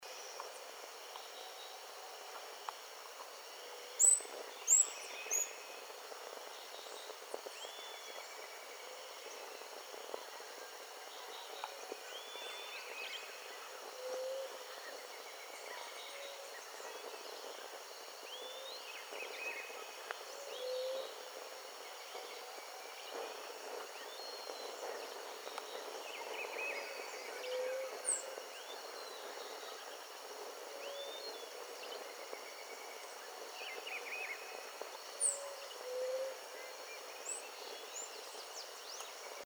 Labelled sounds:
Golden-spangled Piculet (Picumnus exilis)
- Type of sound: song
- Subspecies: buffonii
- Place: Voltzberg, Raleighvallen National Park, Suriname
- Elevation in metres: 170
- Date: 2011-03-09 08:25
- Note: Response to playback from a male about 4m up in Clusia-like shrubs on granite plate. Overcast, drizzling